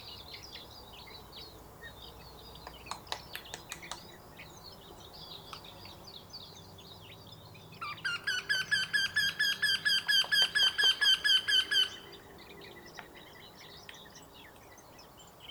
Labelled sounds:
Eurasian Wryneck (Jynx torquilla)
- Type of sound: call